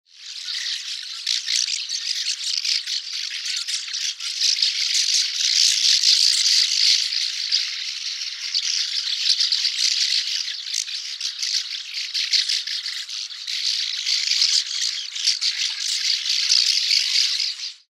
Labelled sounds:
Streak-throated Swallow (Petrochelidon fluvicola)
- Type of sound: call
- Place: Ranganathittu Bird Sanctuary, Mysore, Mandya County, Karnataka, India
- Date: 2017-04-19 18:00
- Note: Calls near a small breeding colony